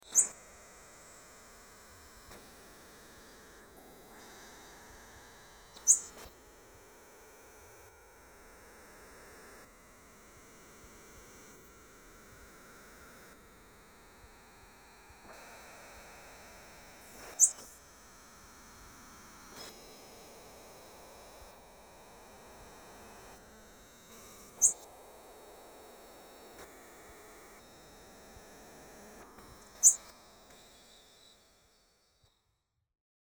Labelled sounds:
Prothonotary Warbler (Protonotaria citrea)
- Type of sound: call
- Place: Bagaces, Provincia de Guanacaste, Costa Rica
- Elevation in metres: 10
- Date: 2022-09-20 06:30